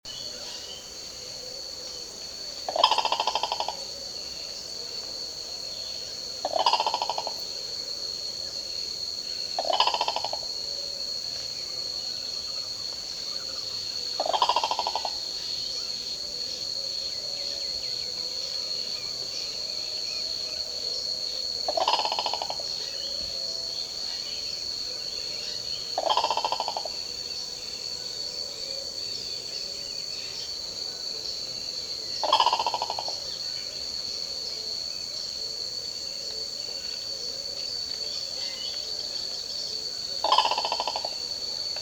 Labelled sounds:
Green Ibis (Mesembrinibis cayennensis)
- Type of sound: call
- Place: Bosque Ripario Rio Bodoquero - Vd San Jorge; Morelia, Caquetá, Colombia
- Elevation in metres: 240
- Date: 2022-01-01 07:00